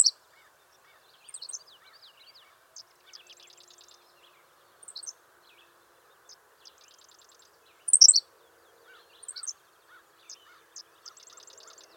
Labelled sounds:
Henslow's Sparrow (Centronyx henslowii)
- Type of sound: song